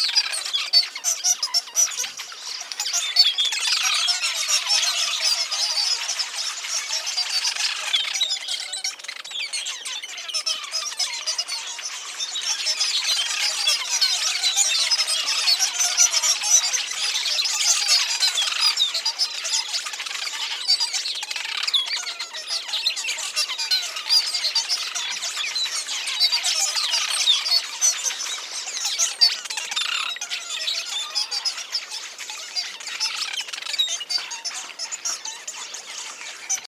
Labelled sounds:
Lesser Masked Weaver (Ploceus intermedius)
- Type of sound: song